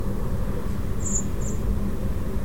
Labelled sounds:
Common Blackbird (Turdus merula)
- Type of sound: flight call, nocturnal flight call
- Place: Great Britain (near Hunmanby), North Yorkshire, England, United Kingdom
- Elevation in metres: 60
- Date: 2020-12-16 06:04